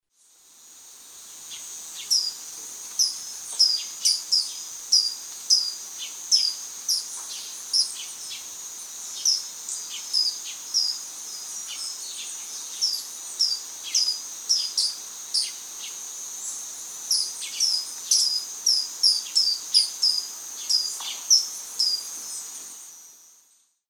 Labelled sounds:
Blue-chested Hummingbird (Polyerata amabilis)
- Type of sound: agitated display song at lek
- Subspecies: amabilis
- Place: Esmeraldas: San Miguel, Río Cayapas, Ecuador
- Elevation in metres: 70